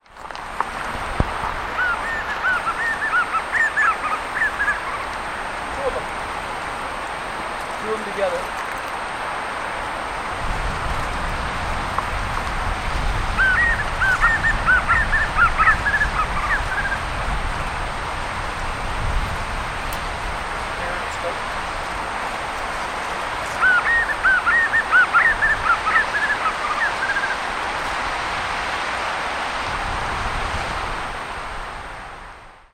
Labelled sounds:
White-eared Puffbird (Nystalus chacuru)
- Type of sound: call
- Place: Abancay, Cuzco, Peru
- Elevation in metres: 1900
- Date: 2016-11-25 14:30
- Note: Pair calls along Rio Blanco